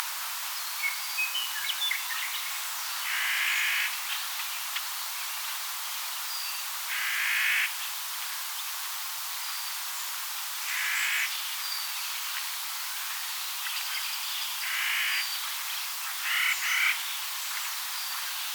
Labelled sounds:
Clark's Nutcracker (Nucifraga columbiana)
- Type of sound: call
- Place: Klamath Marsh NWR Headquarters, Chiloquin, Klamath County, Oregon, United States
- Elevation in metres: 1400
- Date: 2021-05-30 17:17